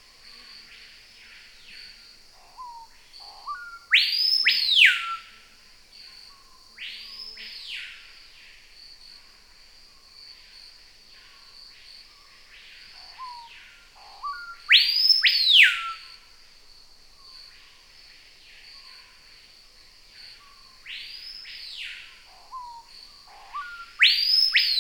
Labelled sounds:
Screaming Piha (Lipaugus vociferans)
- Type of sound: song